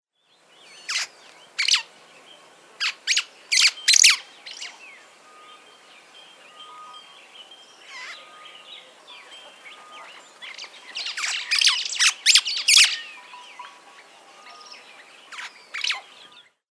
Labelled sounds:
White-browed Sparrow-Weaver (Plocepasser mahali)
- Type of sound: song
- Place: Kenya Kerio Valley, Kenya
- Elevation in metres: 1125
- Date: 2012-03-01 17:00